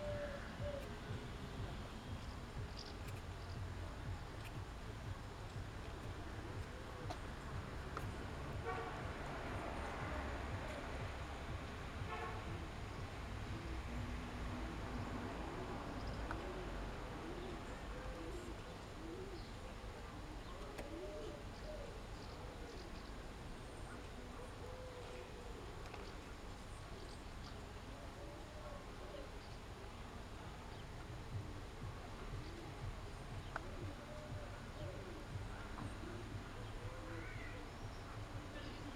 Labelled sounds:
Eurasian Collared Dove (Streptopelia decaocto)